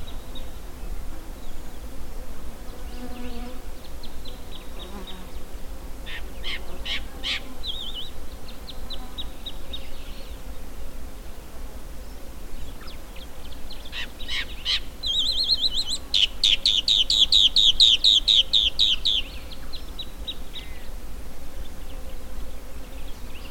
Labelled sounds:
Chalk-browed Mockingbird (Mimus saturninus)
- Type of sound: song